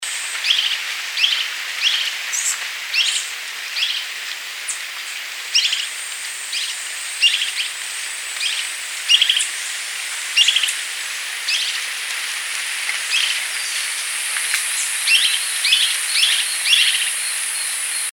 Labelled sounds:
Yellow-throated Flycatcher (Conopias parvus)
- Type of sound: song
- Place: Rio Grande, Sierra de Imataca, Bolívar, Venezuela
- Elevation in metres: 250
- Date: 2005-10-18 15:30